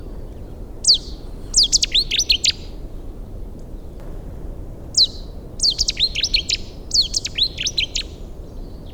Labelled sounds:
Cetti's Warbler (Cettia cetti)
- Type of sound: song
- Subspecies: cetti
- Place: Porth Hellick, St Mary's, Isles of Scilly, England, United Kingdom
- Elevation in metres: 7
- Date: 2019-02-27 14:59
- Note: Singing from dense vegetation comprising of phragmites, bracken, juncus and bramble with scattered willow scrub. Recorded with Olympus LS-3 and Sennheiser ME67. Recording trimmed at both ends and normalised to -3 dB. Same individual as XC460496